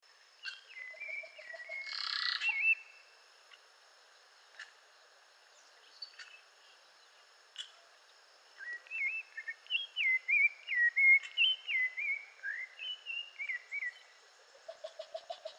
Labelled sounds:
Dusky-green Oropendola (Psarocolius atrovirens)
- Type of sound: song
- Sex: male
- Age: adult
- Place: Refugio Volcanes, Samaipata, Florida, Santa Cruz Department, Bolivia
- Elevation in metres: 1000
- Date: 2021-11-22 17:32